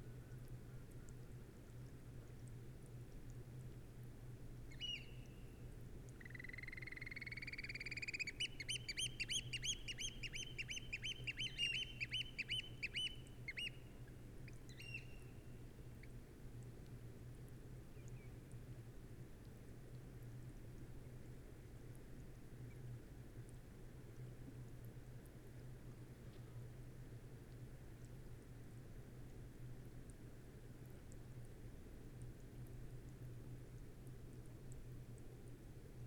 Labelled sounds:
Greylag Goose (Anser anser)